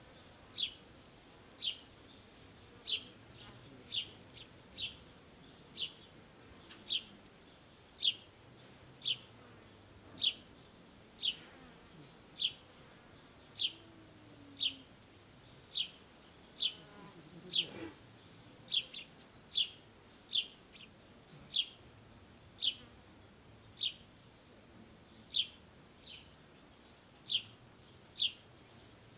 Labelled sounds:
House Sparrow (Passer domesticus)
- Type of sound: call
- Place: Gmina Krzemieniewo (near Bojanice), leszczyński, Wielkopolskie, Poland
- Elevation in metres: 100
- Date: 2022-08-09 13:13